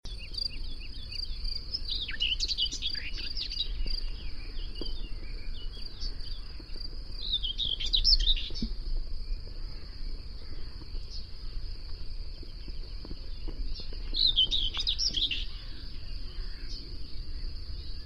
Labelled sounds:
Common Whitethroat (Curruca communis)
- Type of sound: song
- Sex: male
- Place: Évosges, Ain, Auvergne-Rhône-Alpes, France
- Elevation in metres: 850
- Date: 2019-05-31 08:30